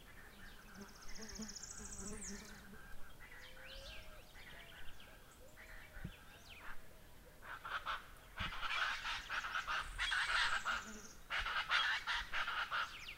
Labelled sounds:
Chaco Chachalaca (Ortalis canicollis)
- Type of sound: song